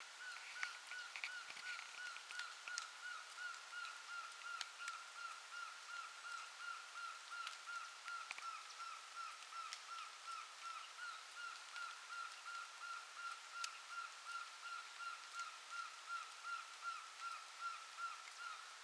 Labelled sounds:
Great Barbet (Psilopogon virens)
- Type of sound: song
- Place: Emei Shan, Sichuan, China
- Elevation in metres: 2700
- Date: 2021-01-29 08:43